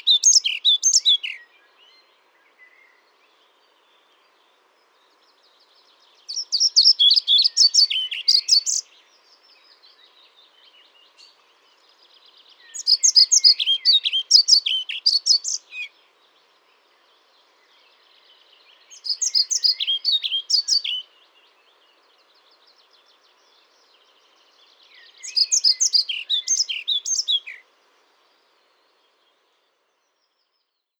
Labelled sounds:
European Pied Flycatcher (Ficedula hypoleuca)
- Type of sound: song